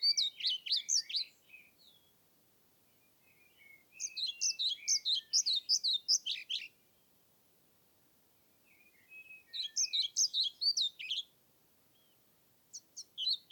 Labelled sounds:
European Pied Flycatcher (Ficedula hypoleuca)
- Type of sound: song